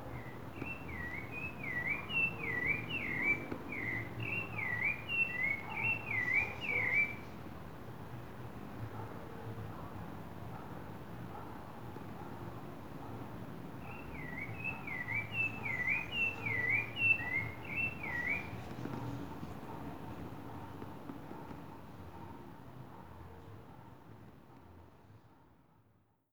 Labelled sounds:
Rufous-bellied Thrush (Turdus rufiventris)
- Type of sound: song